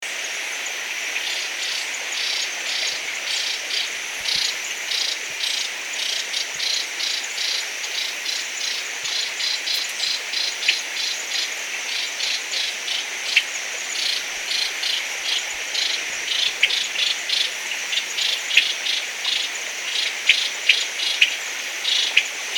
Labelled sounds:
Placid Greenbul (Phyllastrephus placidus)
- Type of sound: call
- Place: Zomba Plateau, Southern Region, Malawi
- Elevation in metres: 1500
- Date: 2015-12-08 16:44